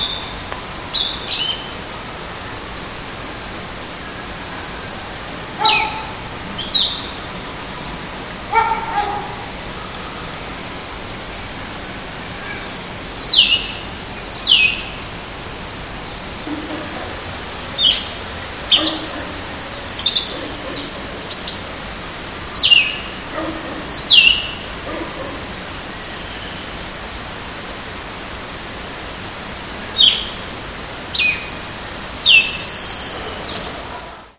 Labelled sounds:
Yellow-legged Thrush (Turdus flavipes)
- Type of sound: song